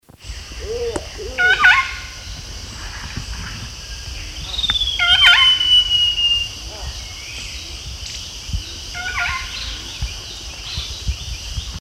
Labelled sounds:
Sulphur-crested Cockatoo (Cacatua galerita)
- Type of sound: flight call
- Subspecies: triton
- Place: Varirata National Park, National Capital District, Papua New Guinea
- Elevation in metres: 750
- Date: 2007-01-02 09:45
- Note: Ref.: NK (A 505-510)